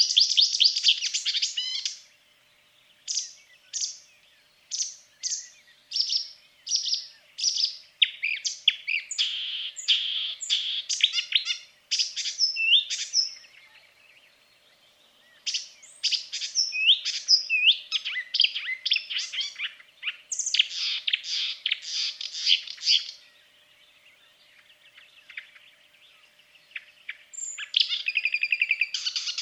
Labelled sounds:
Marsh Warbler (Acrocephalus palustris)
- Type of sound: song